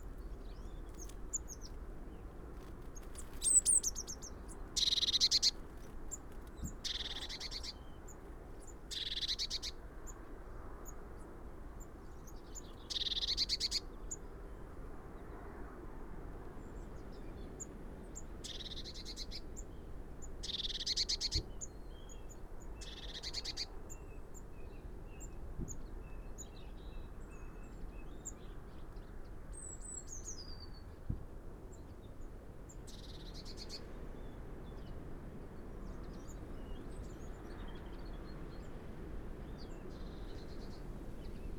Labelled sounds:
Eurasian Blue Tit (Cyanistes caeruleus)
- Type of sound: song